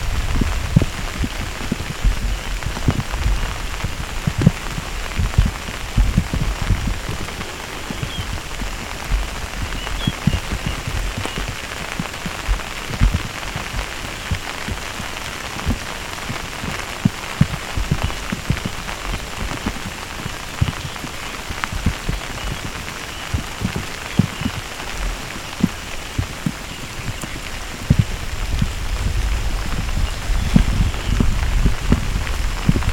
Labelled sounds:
Forbes's Mannikin (Lonchura forbesi)
- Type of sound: song